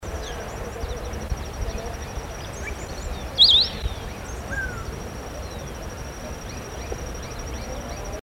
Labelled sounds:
Andean Tinamou (Nothoprocta pentlandii)
- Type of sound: song
- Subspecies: ambigua
- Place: Azuay: upper Yunguilla Valley, Ecuador
- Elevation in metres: 1650
- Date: 2006-03-03 13:10